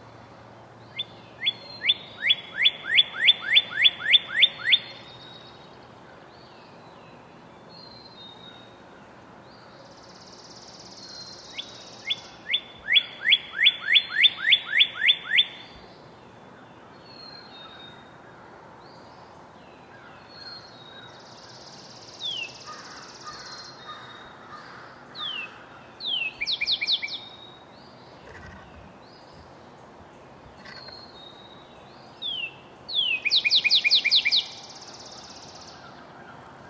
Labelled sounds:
Northern Cardinal (Cardinalis cardinalis)
- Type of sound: song